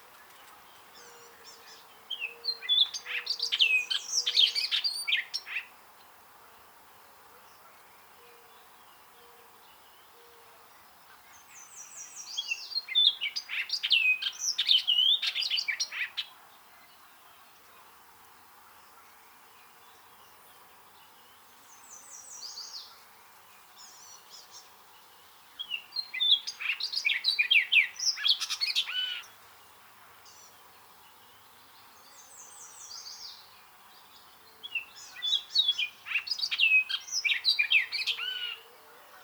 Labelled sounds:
Orchard Oriole (Icterus spurius)